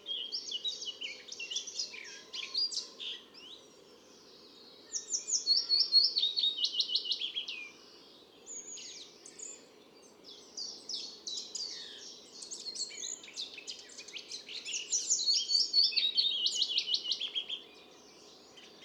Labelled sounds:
Willow Warbler (Phylloscopus trochilus)
- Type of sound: song